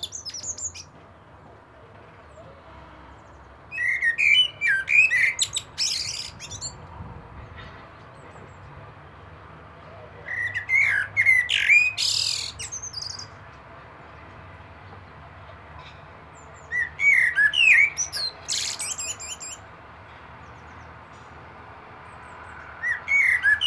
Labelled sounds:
Common Blackbird (Turdus merula)
- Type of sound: song